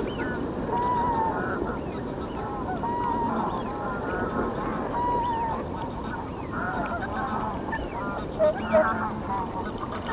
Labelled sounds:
Tundra Swan (Cygnus columbianus)